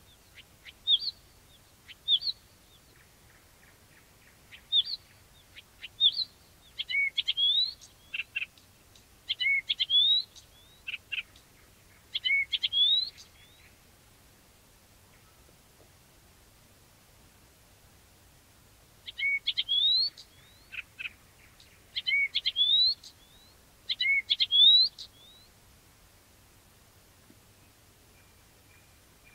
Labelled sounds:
Blyth's Reed Warbler (Acrocephalus dumetorum)